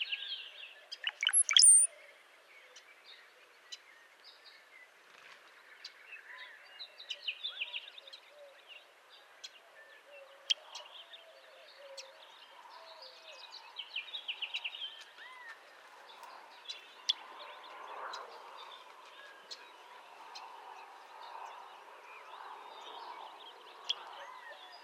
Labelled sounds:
Brown-headed Cowbird (Molothrus ater)